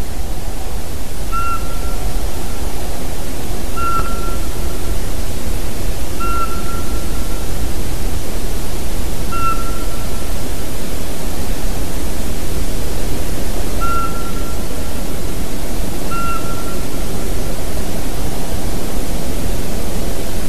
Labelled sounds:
Eurasian Pygmy Owl (Glaucidium passerinum)